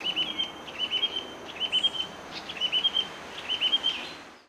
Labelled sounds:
Mascarene Paradise Flycatcher (Terpsiphone bourbonnensis)
- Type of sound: song
- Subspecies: desolata
- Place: Savanne Hiking Trail, Black River Gorges National Park, Black River Gorges National Park, Savanne District, Mauritius
- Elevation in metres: 700
- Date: 2017-10-05 14:00